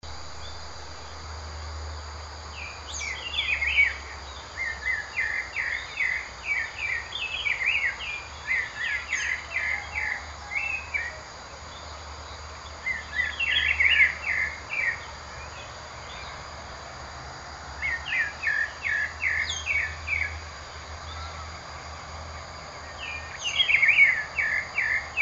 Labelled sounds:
Pale-breasted Thrush (Turdus leucomelas)
- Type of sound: song
- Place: La Soledad Tunnel, 20 km NW Barinitas, Barinas, Venezuela
- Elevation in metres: 1700
- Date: 2012-03-01